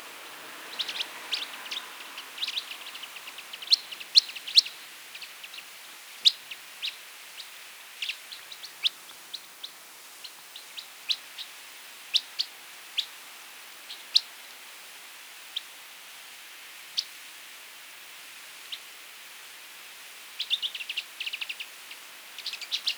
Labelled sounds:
Rufous-banded Miner (Geositta rufipennis)
- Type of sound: call, flight call
- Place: Los Maitenes, Rio Colorado, San José de Maipo, Santiago, Chile
- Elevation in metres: 1000
- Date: 2022-07-15 13:26